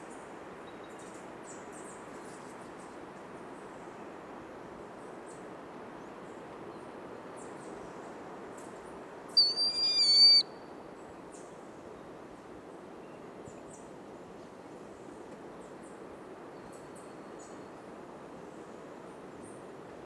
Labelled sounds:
Broad-winged Hawk (Buteo platypterus)
- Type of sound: flight call